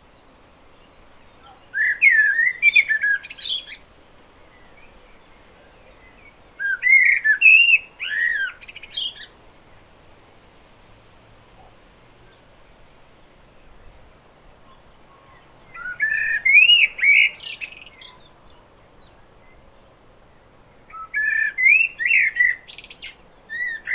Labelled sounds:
Common Blackbird (Turdus merula)
- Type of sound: song